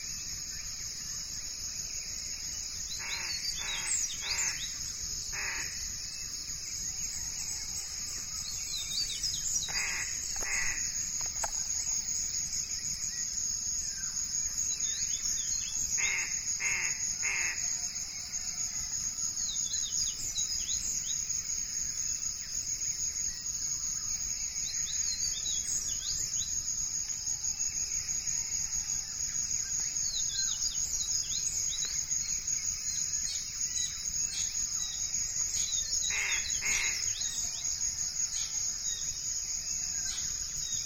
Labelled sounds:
Slender-billed Crow (Corvus enca)
- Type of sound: call